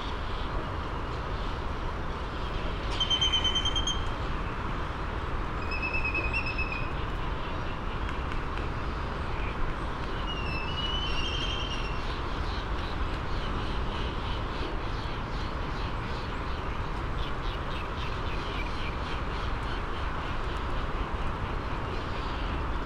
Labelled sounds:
Bonin Petrel (Pterodroma hypoleuca)